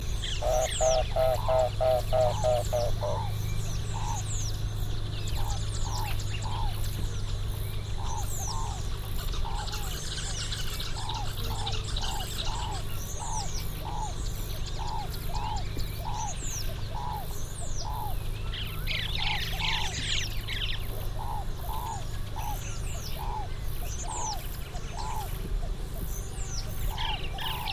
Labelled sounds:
Mangrove Cuckoo (Coccyzus minor)
- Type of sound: song
- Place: Rancho la Palma, San Joaquin, Cuauhtémoc, Colima, Mexico
- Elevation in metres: 750
- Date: 2016-08-25 12:30
- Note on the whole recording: wildtronics mono amplified dr05 monopod I guess it's a Mangrove cuckoo...any other idea? Confirm by Nathan Pieplow..any way these days I was thinking about this recording and I cannot figure out what more it could be